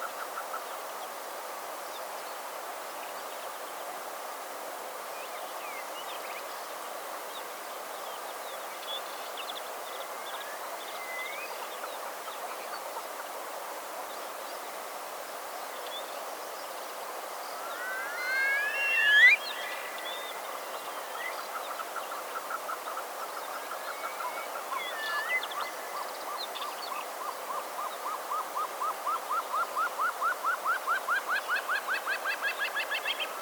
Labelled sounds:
Altai Snowcock (Tetraogallus altaicus)